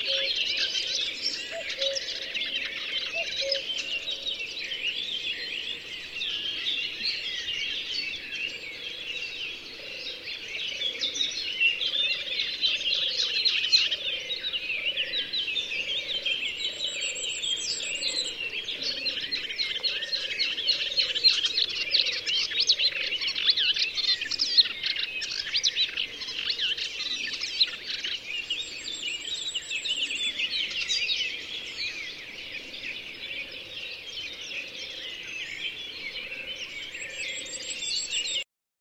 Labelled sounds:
Melodious Warbler (Hippolais polyglotta)
- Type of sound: song